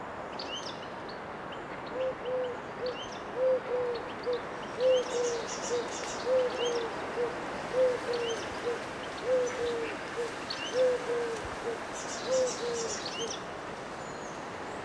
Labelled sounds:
Eurasian Collared Dove (Streptopelia decaocto)
- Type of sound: song
- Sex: male
- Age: adult
- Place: D, NW, LEV, Opladen. Imbacher Weg, Garten und Gartenbrachen, Germany
- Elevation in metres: 80
- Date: 2024-02-04 13:10